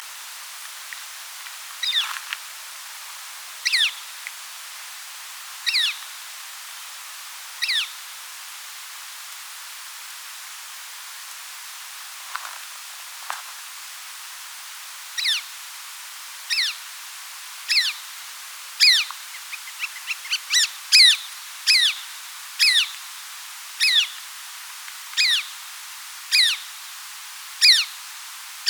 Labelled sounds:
Gilded Flicker (Colaptes chrysoides)
- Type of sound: call
- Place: Sweetwater Preserve, Tucson, Pima County, Arizona, United States
- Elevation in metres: 750
- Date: 2015-12-14 13:30
- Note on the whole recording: Several birds in area, primarily seen perched on Ocotillos, La Cholla's, and Saguaros. Initial bird calling from top of Ocotillo, then joined by second bird. High pass filter (1000Hz, 36dB rolloff); amplified (35.8dB)